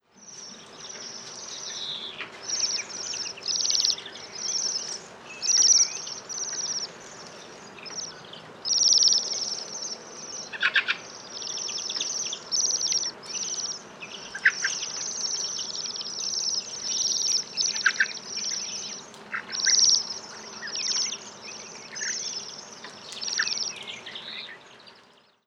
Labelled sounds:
Bohemian Waxwing (Bombycilla garrulus)
- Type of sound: call
- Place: Umeå stad, Västerbottens län, Sweden
- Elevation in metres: 10
- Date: 2021-12-28 09:00